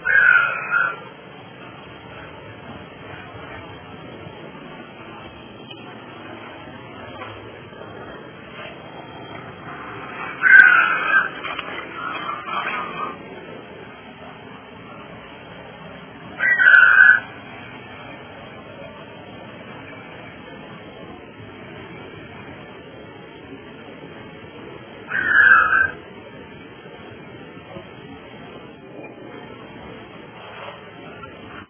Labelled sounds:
Sri Lanka Frogmouth (Batrachostomus moniliger)
- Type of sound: call